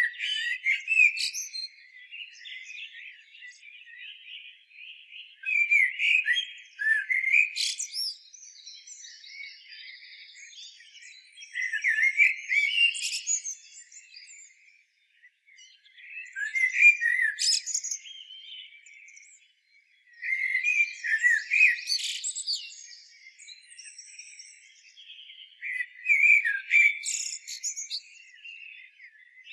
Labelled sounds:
Common Blackbird (Turdus merula)
- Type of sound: song